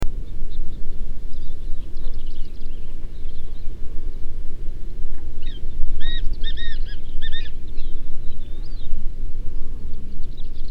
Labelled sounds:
Black Francolin (Francolinus francolinus)
- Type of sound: Song
- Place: Göksü delta, Turkey
- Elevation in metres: 0
- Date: 2002-06-17 09:30